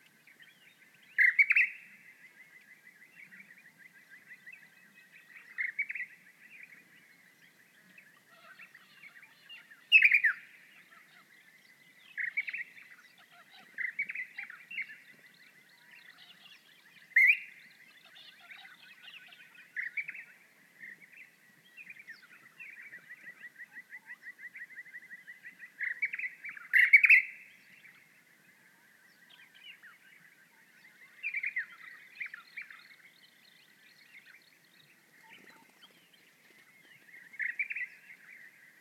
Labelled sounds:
Singing Honeyeater (Gavicalis virescens)
- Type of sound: song